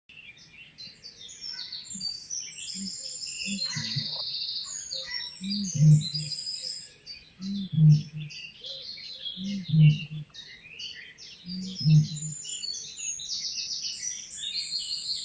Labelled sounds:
Eurasian Bittern (Botaurus stellaris)
- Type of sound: song
- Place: Dahme-Spreewald (near Heidesee), Brandenburg, Germany
- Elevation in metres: 30
- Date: 2019-06-22 04:01